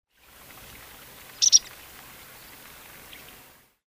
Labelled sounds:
Horned Lark (Eremophila alpestris)
- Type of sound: flight call
- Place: Dell City and agriculture area, Hudspeth County, Texas, United States
- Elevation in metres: 1100
- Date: 2017-12-21 11:28